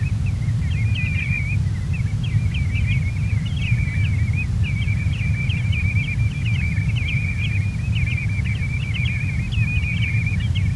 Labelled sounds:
Common Redshank (Tringa totanus)
- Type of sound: nocturnal flight call